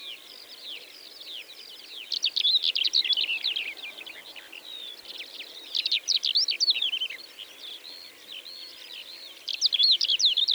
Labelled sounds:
Greater Short-toed Lark (Calandrella brachydactyla)
- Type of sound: song